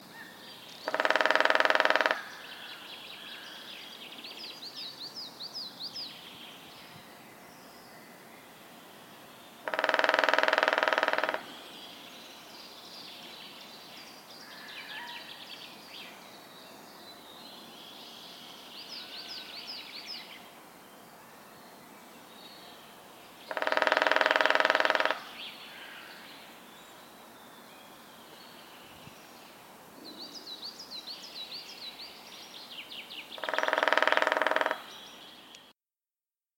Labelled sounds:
Lesser Spotted Woodpecker (Dryobates minor)
- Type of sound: drumming
- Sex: male
- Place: Wileroltigen, Laupen, Bern, Switzerland
- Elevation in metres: 550
- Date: 2018-03-25 11:30